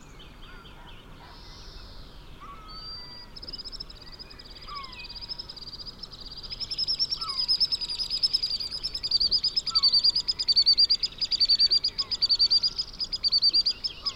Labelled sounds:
Common Sandpiper (Actitis hypoleucos)